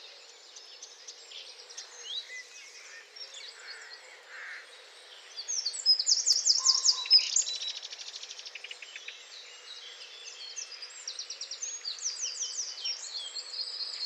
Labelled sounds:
Marsh Warbler (Acrocephalus palustris)
- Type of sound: call, song, various calls
- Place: Gif-sur-Yvette, Essonne, Île-de-France, France
- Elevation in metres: 60
- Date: 2020-05-22 05:30